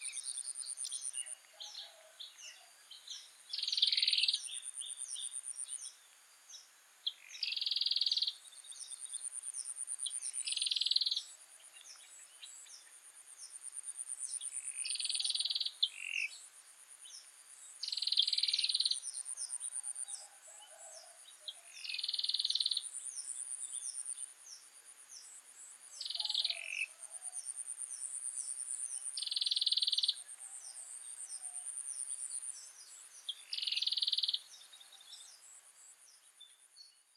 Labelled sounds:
Dark-necked Tailorbird (Orthotomus atrogularis)
- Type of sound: song